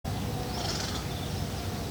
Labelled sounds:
Intermediate Egret (Ardea intermedia)
- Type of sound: call
- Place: Tambon Sai Ma, Amphoe Mueang Nonthaburi, Chang Wat Nonthaburi, Thailand
- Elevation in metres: 10
- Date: 2018-01-03 16:30